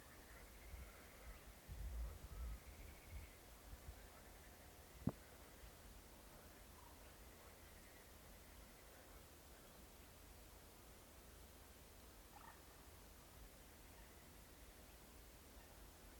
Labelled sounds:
Spotted Crake (Porzana porzana)
- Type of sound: song
- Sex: male
- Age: adult
- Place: Arrondissement d'Abbeville (near Port-le-Grand), Somme, Hauts-de-France, France
- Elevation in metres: 0
- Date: 2021-04-30 01:04